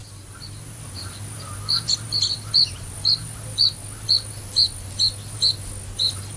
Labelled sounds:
Bronze Mannikin (Spermestes cucullata)
- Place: Bakoumba, Lekoko, Haut-Ogooue, Gabon
- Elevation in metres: 600
- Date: 2021-07-07 11:21
- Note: Whole flock feeding in low grassland